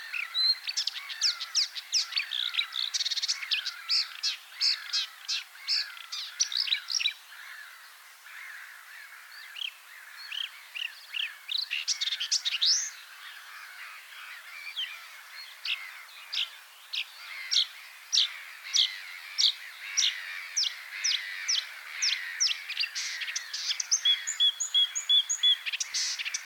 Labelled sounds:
Marsh Warbler (Acrocephalus palustris)
- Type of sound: song